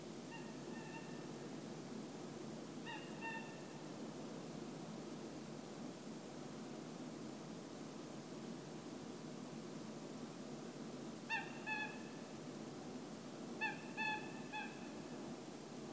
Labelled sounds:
Eurasian Coot (Fulica atra)
- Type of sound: flight call, nocturnal flight call
- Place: Münster, Münster, Nordrhein-Westfalen, Germany
- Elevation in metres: 60
- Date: 2020-03-24 02:36